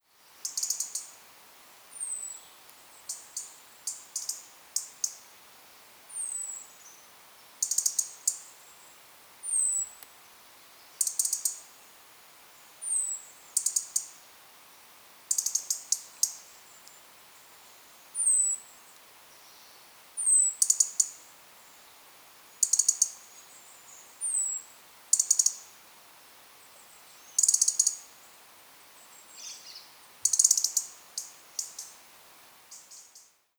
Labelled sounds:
European Robin (Erithacus rubecula)
- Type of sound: alarm call, call
- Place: Valmaotsa, Tartu, Tartu maakond, Estonia
- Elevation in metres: 50
- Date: 2020-07-18 06:00
- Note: HPF applied